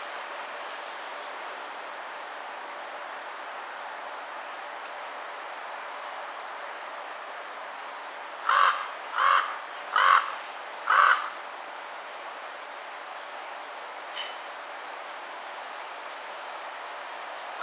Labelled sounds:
Northern Raven (Corvus corax)
- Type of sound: call